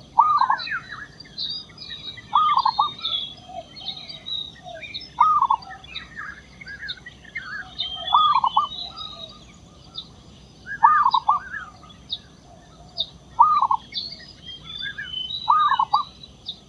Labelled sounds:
Zebra Dove (Geopelia striata)
- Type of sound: song